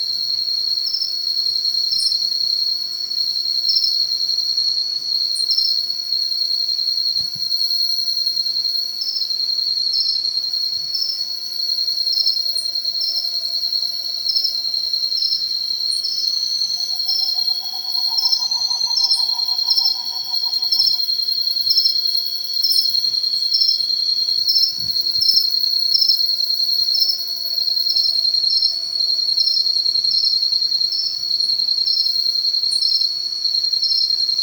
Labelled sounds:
Long-tufted Screech Owl (Megascops sanctaecatarinae)
- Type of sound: song